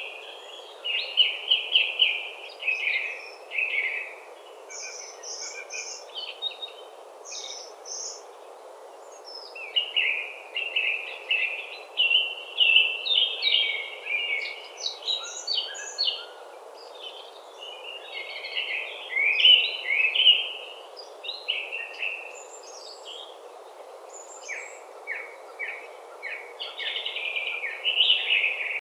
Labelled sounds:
Song Thrush (Turdus philomelos)
- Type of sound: song